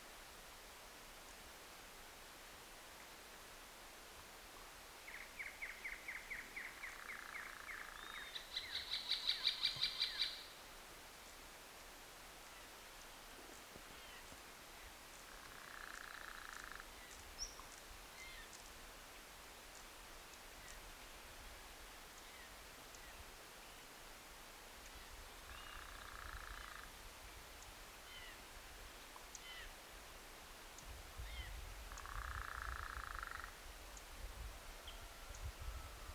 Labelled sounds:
Dot-fronted Woodpecker (Veniliornis frontalis)